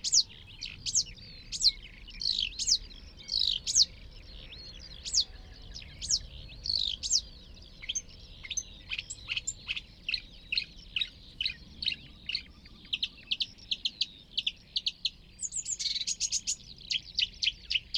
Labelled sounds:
Marsh Warbler (Acrocephalus palustris)
- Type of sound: song